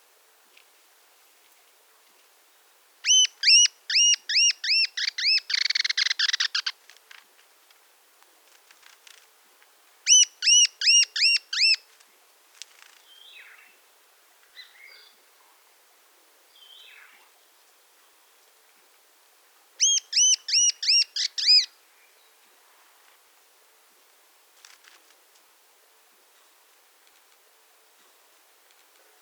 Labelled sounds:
Pied-crested Tit-Tyrant (Anairetes reguloides)
- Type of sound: call